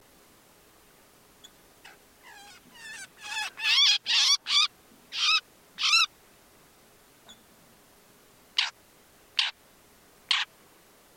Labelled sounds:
Isabelline Shrike (Lanius isabellinus)
- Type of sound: call
- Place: Bulgan, Ömnögovi, Mongolia
- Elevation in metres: 1400
- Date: 2017-05-22 18:00